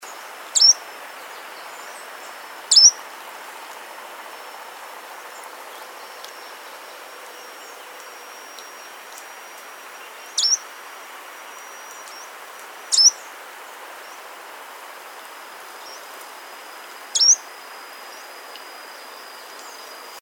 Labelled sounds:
Sichuan Leaf Warbler (Phylloscopus forresti)
- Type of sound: call
- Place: Wu Yi-Peng, Sichuan, China
- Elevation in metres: 2350
- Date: 2006-04-24 10:30